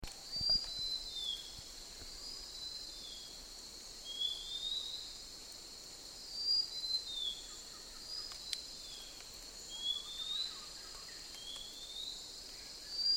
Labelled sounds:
Malaysian Blue Flycatcher (Cyornis turcosus)
- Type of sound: song
- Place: Tawau Hills Park, Sabah, Borneo, Malaysia
- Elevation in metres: 280
- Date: 2010-07-30
- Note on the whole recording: Edge of oil palm near Bombalai Hill